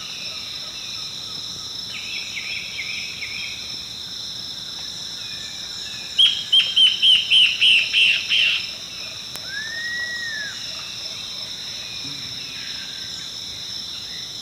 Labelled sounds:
Peruvian Warbling Antbird (Hypocnemis peruviana)
- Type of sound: song